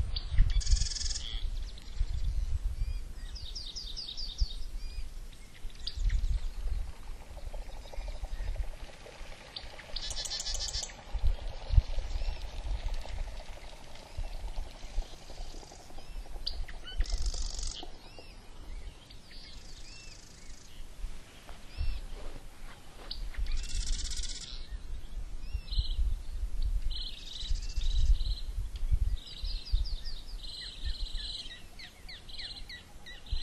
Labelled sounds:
Lesser Scaup (Aythya affinis)
- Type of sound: call